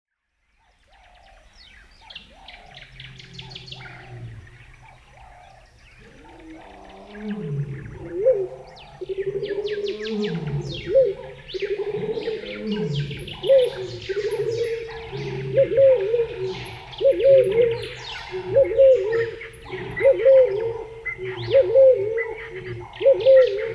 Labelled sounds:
Mourning Collared Dove (Streptopelia decipiens)
- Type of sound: song
- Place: Northern Tuli Game Reserve, Botswana
- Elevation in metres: 550
- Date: 2023-09-10 07:00